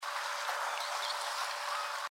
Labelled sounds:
Purple Sandpiper (Calidris maritima)
- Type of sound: flight call
- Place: Hel, Pomorskie Voivodeship, Poland
- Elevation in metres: 0
- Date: 2022-10-17 10:00